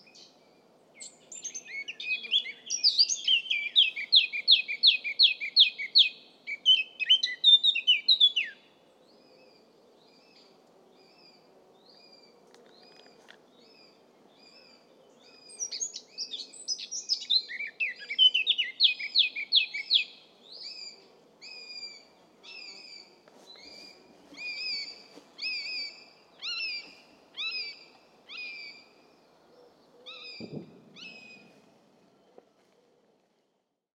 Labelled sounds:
Eurasian Blackcap (Sylvia atricapilla)
- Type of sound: song